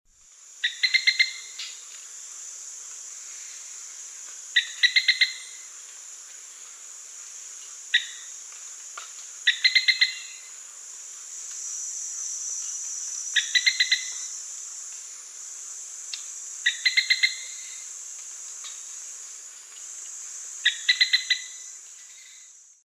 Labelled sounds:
White-eyed Tody-Tyrant (Hemitriccus zosterops)
- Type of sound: call, song
- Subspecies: zosterops
- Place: Sucumbíos: 'Sacha Lodge', n bank Río Napo, Ecuador
- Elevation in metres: 220